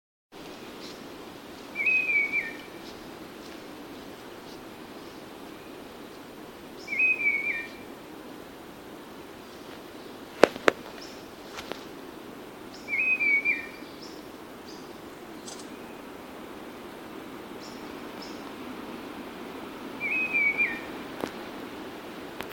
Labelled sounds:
White-breasted Wood Wren (Henicorhina leucosticta)
- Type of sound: song
- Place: Monteverde, Puntarenas, Costa Rica
- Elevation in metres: 1000
- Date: 2015-07-17 08:00